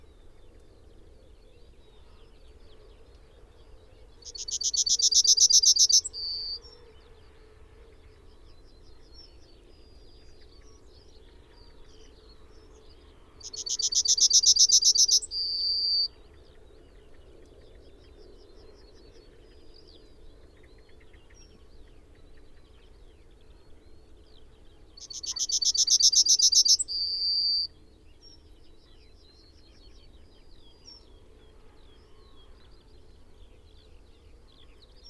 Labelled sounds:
Yellowhammer (Emberiza citrinella)
- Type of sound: song
- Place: Ryedale District (near West Lutton), North Yorkshire, England, United Kingdom
- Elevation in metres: 100
- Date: 2017-07-03 06:44